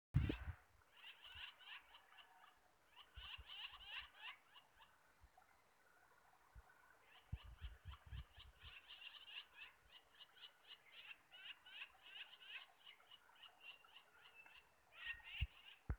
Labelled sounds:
Grey-olive Greenbul (Phyllastrephus cerviniventris)
- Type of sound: song
- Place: kwakilusu, oloitoktok, Kenya
- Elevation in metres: 1400
- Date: 2017-10-11 09:29
- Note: birds moving in tangle vines